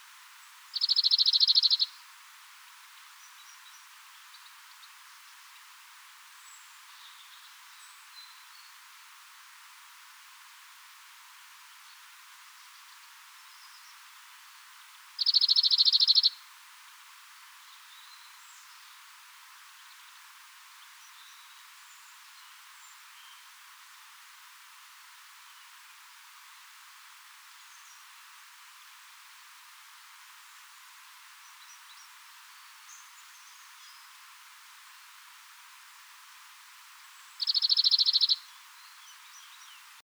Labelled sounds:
Cirl Bunting (Emberiza cirlus)
- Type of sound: song